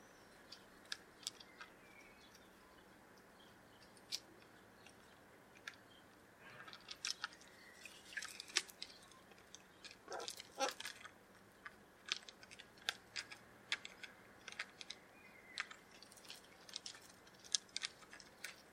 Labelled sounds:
Hooded Crow (Corvus cornix)